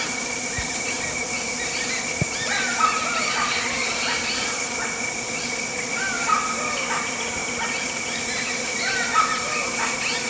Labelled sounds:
Grey Junglefowl (Gallus sonneratii)
- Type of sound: call
- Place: Tamhini, Pune, India
- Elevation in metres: 600
- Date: 2011-04-09 19:07